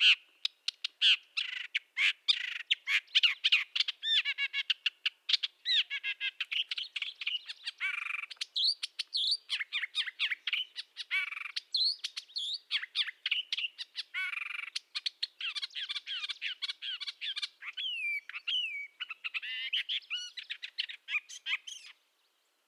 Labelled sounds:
Thick-billed Warbler (Arundinax aedon)
- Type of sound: song